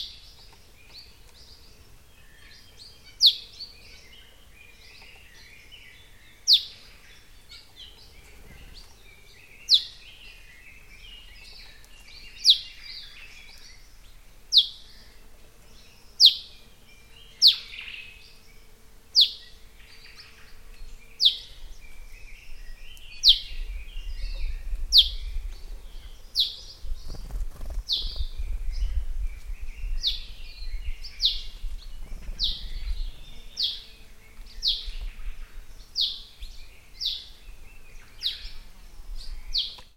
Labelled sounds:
Akiapolaau (Hemignathus wilsoni)
- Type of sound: begging call